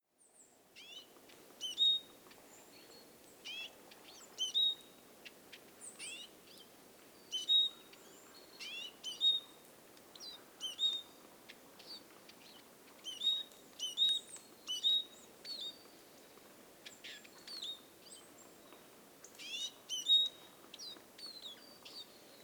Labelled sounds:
Eurasian Siskin (Spinus spinus)
- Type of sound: call
- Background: Hawfinch (Coccothraustes coccothraustes)
- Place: Gmina Wyry (near Wyry), Powiat mikołowski, Śląskie, Poland
- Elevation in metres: 260
- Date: 2021-03-09 15:30